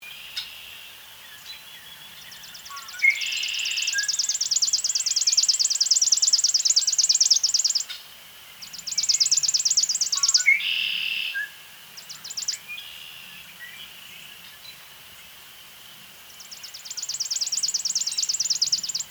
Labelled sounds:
Chipping Sparrow (Spizella passerina)
- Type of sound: song
- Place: Tama (near Burlington), Des Moines, Iowa, United States
- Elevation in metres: 220
- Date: 2019-04-05 19:30
- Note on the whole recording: About 10ft away in conifer in mown yard